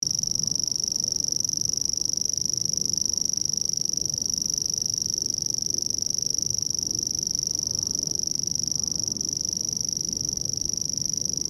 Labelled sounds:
Common Grasshopper Warbler (Locustella naevia)
- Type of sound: song
- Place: Lånstorp, Mellerud Municipality, Västra Götalands län, Sweden
- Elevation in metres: 50
- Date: 2021-06-03 23:30